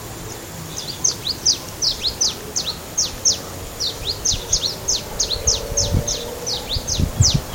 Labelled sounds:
Long-tailed Reed Finch (Donacospiza albifrons)
- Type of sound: song
- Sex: male
- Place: Laguna del Diario, Maldonado, Uruguay
- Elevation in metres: 5
- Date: 2013-02-21 10:30